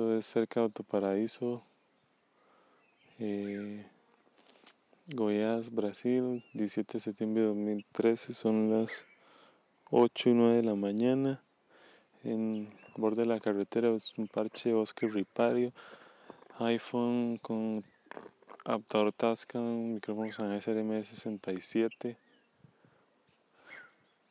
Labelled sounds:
Rufous-browed Peppershrike (Cyclarhis gujanensis)
- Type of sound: song